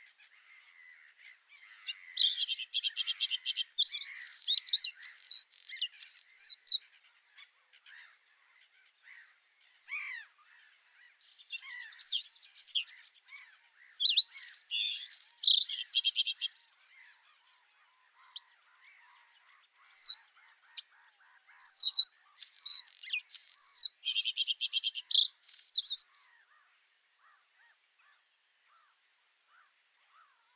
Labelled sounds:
Bluethroat (Luscinia svecica)
- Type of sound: song